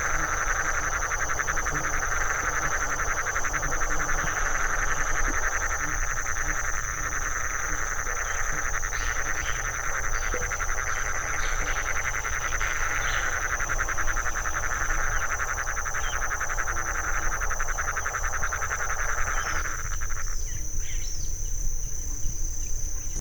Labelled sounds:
Greater Ani (Crotophaga major)
- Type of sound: chorus